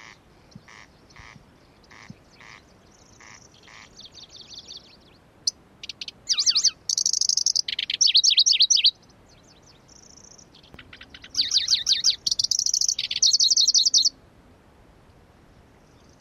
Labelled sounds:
Pallas's Grasshopper Warbler (Helopsaltes certhiola)
- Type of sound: song